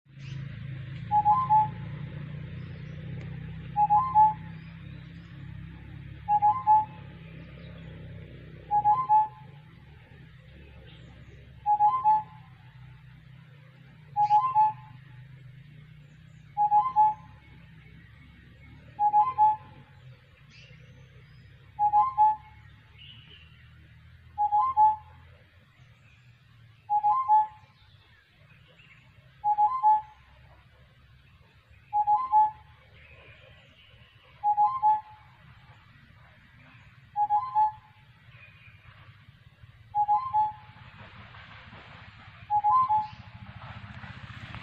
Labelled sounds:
Tropical Boubou (Laniarius major)
- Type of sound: duet, song
- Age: adult
- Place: Loitokitok forest near the outward bound school, Kenya
- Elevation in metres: 1800
- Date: 2021-05-08 13:52
- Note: heard near a wooded stream